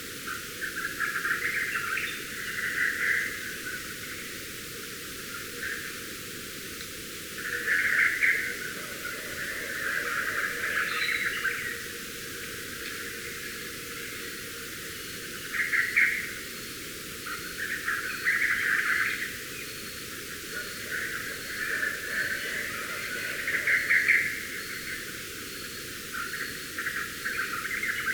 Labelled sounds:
Little Greenbul (Eurillas virens)
- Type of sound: song